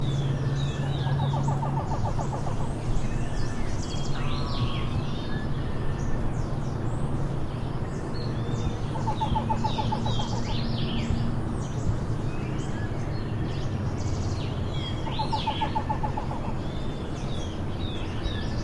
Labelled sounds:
Grey-capped Cuckoo (Coccyzus lansbergi)
- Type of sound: song
- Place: Bosque Protector Cerro Blanco, Guayaquil, Guayas, Ecuador
- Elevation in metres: 50
- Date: 2020-02-14 07:18